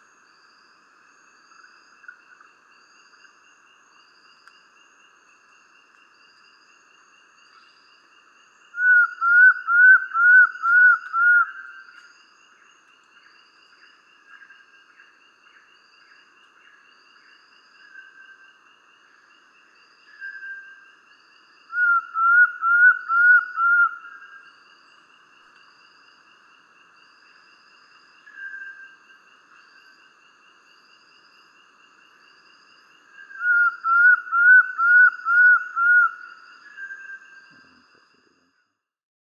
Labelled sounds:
Fasciated Antshrike (Cymbilaimus lineatus)
- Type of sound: song